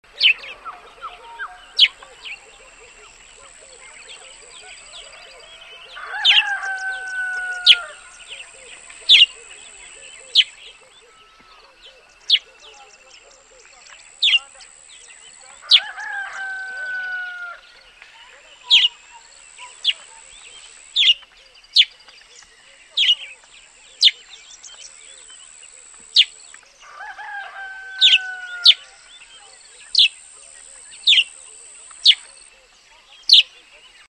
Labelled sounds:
Northern Grey-headed Sparrow (Passer griseus)
- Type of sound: call
- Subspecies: ugandae
- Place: potato farmlands NW of Lk Mburo NP, Uganda
- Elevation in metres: 1320
- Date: 2015-09-12 09:01